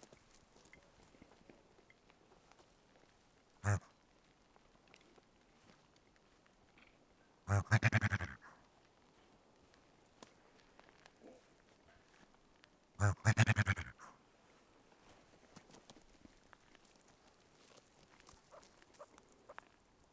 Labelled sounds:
Dusky Grouse (Dendragapus obscurus)
- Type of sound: call